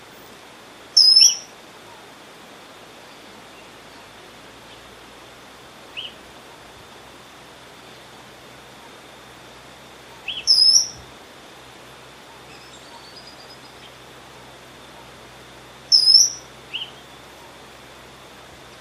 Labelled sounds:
Ochre-lored Flatbill (Tolmomyias flaviventris)
- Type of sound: call, song
- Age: adult
- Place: Santa Rita do Novo Destino, Goiás, Chácara Jayrson, Brazil
- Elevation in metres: 500
- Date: 2021-09-09 16:19